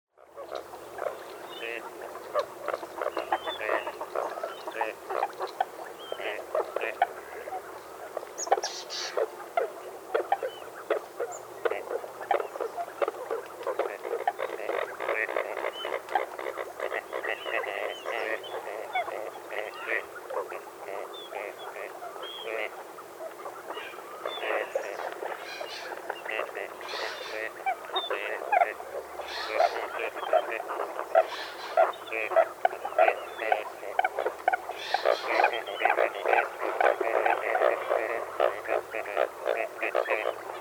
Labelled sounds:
Gadwall (Mareca strepera)
- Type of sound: call
- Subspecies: strepera
- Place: Big Laguna Lake, Cleveland National Forest (near Mount Laguna), San Diego County, California, United States
- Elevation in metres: 1700
- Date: 2012-10-30 10:31
- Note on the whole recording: numerous Gadwall with numerous American Coots and other waterfowl in a mountain lake